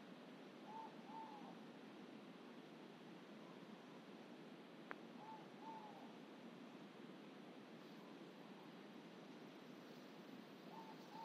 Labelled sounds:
Ivory-breasted Pitta (Pitta maxima)
- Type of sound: song